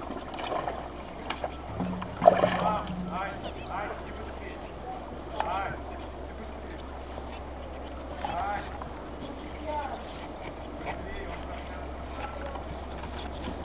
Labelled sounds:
Eurasian Blue Tit (Cyanistes caeruleus)
- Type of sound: begging call